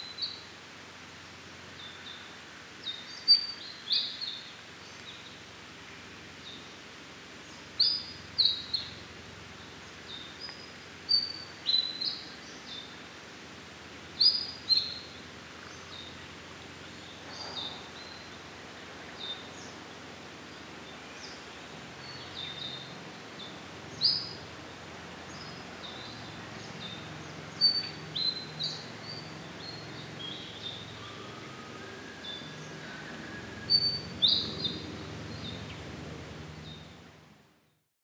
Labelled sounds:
Rufous-gorgeted Flycatcher (Ficedula strophiata)
- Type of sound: song